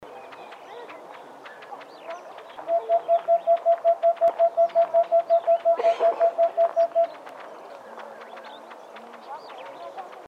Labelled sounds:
Red-fronted Barbet (Tricholaema diademata)
- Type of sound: song
- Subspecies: diademata
- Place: near Baringo Lake, Kenya
- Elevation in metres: 1000
- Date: 2018-11-20 16:50